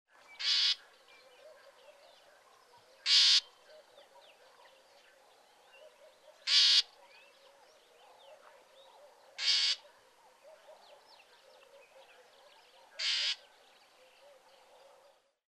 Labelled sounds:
Southern Fiscal (Lanius collaris)
- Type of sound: call
- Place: Tangua river bridge south of Calvinia, Northern Cape, South Africa
- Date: 2017-09-19 15:00